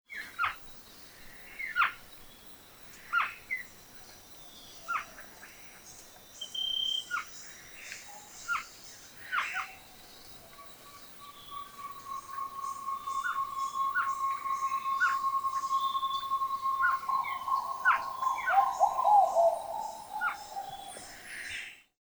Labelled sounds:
White-streaked Antvireo (Dysithamnus leucostictus)
- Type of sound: call
- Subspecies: leucostictus
- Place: Wildsumaco, 5km NW Guagua Sumaco, Napo, Ecuador
- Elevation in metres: 1450
- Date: 2011-02-11 7:20
- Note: Made by a male